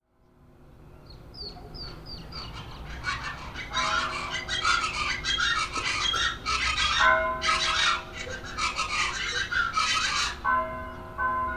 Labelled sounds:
Plain Chachalaca (Ortalis vetula)
- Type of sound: song
- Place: Xalapa Enríquez, Xalapa, Veracruz, Mexico
- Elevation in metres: 1400
- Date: 2017-03-24 6:40